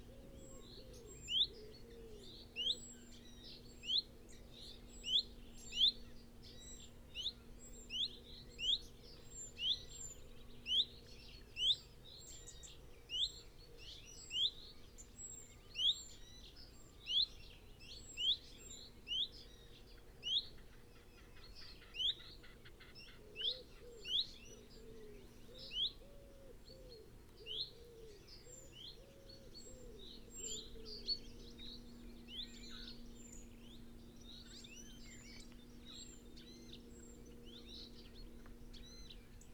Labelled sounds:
Common Chiffchaff (Phylloscopus collybita)
- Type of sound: call